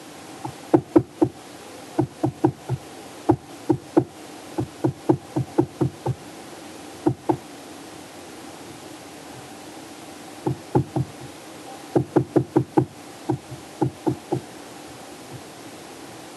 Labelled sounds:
Black Woodpecker (Dryocopus martius)
- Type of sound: drumming
- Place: Augsburg, Bavarian Swabia, Bavaria, Germany
- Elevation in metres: 500
- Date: 2015-11-23 14:00
- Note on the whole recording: part 3 of 7 - 1hour "working with territoral calls[part 4+6] - alarm calls - and flight call[part 7]"----here: 'working'> part1- XC292491 - part2- XC292492 - part3- XC292493 - part4- XC292495 - part5- XC292494 - part6- XC292496 - part7- XC292498 in mixed forest -- sound was trapped